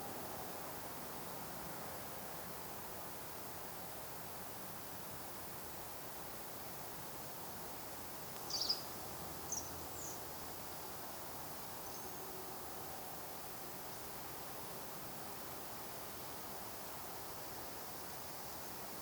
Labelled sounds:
European Robin (Erithacus rubecula)
- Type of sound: nocturnal flight call
- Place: Amersfoort, Amersfoort, Utrecht, Netherlands
- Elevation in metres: 30
- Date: 2023-11-04 04:59
- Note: during nocmig recording. Any suggestions? Thanks!